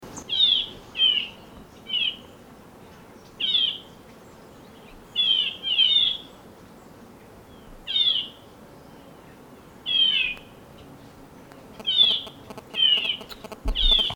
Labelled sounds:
Stripe-throated Yuhina (Yuhina gularis)
- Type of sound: song
- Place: Tungnath, India
- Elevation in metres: 2800
- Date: 2016-04-09 11:30